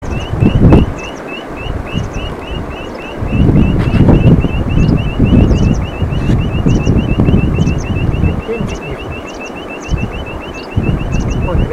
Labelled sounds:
Grey-tailed Tattler (Tringa brevipes)
- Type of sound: alarm call, call
- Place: Momskiy Natsional'nyy Ulus, Sakha Republic, Russian Federation
- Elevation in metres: 1200
- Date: 2021-06-27 20:00